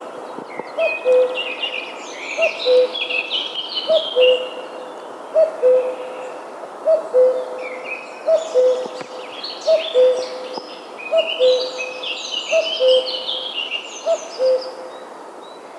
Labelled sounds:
Common Cuckoo (Cuculus canorus)
- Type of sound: song
- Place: Siebentischwald, Augsburg, Bavarian Swabia, Bavaria, Germany
- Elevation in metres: 500
- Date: 2014-05-31 08:00